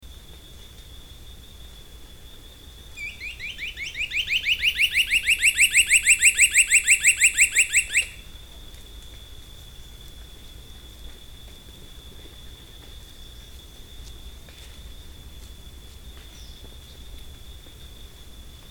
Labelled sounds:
Planalto Woodcreeper (Dendrocolaptes platyrostris)
- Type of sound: song
- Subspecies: platyrostris
- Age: adult
- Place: Lençóis, Chapada Diamantina, Bahia, Brazil
- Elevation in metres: 440
- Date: 2020-07-25 07:00